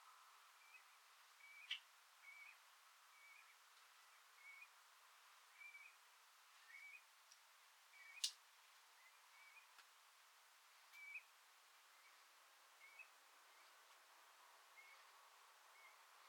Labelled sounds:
Common Ringed Plover (Charadrius hiaticula)
- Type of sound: nocturnal flight call
- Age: adult
- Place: Ireland, Cork, County Cork
- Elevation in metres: 160
- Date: 2020-08-13 23:30